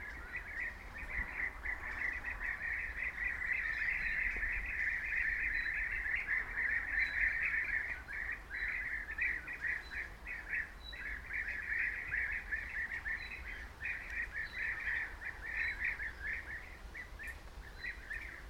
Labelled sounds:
European Bee-eater (Merops apiaster)